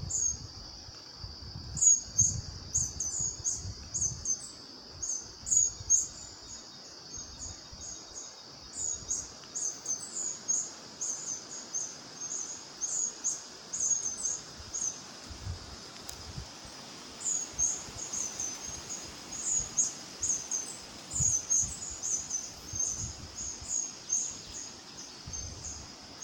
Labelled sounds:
Rufous-tailed Hummingbird (Amazilia tzacatl)
- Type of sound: dawn song